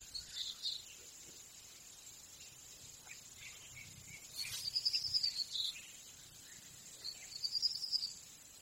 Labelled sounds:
Little Pied Flycatcher (Ficedula westermanni)
- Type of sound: song
- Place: Fraser's Hill, Pahang, Malaysia
- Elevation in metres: 1200
- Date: 2015-03-17 16:30